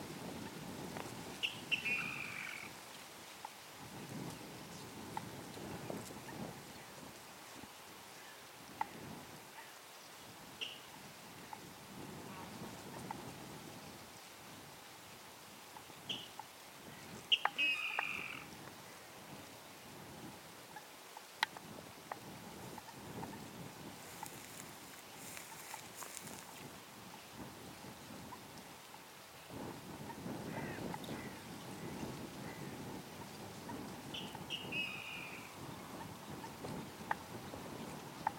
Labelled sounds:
Water Rail (Rallus aquaticus)
- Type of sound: song